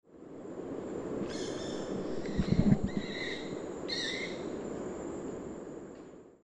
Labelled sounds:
Chattering Kingfisher (Todiramphus tutus)
- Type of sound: call
- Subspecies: atiu
- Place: Forest Road, Coastal Rainforest, Atiu, Cook Islands, New Zealand
- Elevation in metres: 20
- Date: 2012-07-30 15:48
- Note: Bird perched in a tree inside forest in upper strata